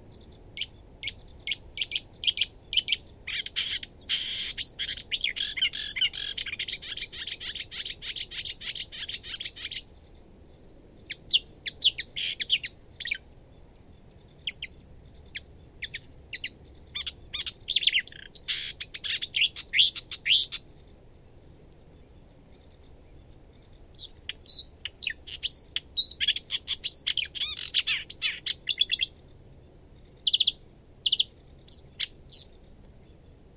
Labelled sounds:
Marsh Warbler (Acrocephalus palustris)
- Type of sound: song